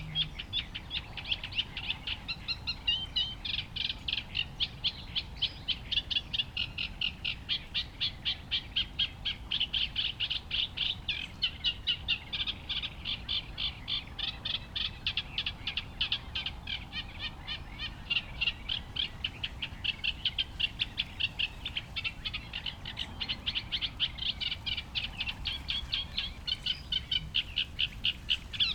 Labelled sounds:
Eurasian Reed Warbler (Acrocephalus scirpaceus)
- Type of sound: song